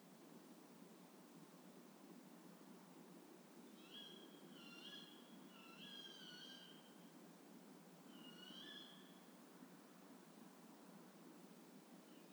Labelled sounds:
Tawny Owl (Strix aluco)
- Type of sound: call
- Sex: female, uncertain
- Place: Bobingen / Schwettinger -in Bayern, Germany
- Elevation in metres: 516
- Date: 2020-10-31 20:30